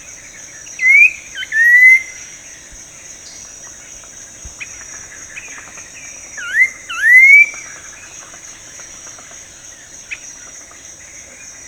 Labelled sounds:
Tanzanian Illadopsis (Illadopsis distans)
- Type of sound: song